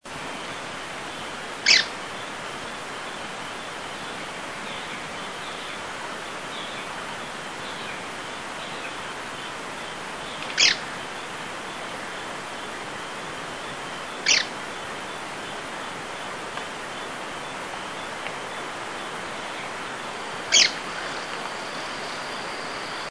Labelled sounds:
White-bearded Manakin (Manacus manacus)
- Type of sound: song
- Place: Pernambuco, Igarassu, Usina São José, Brazil
- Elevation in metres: 4
- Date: 2005-10-10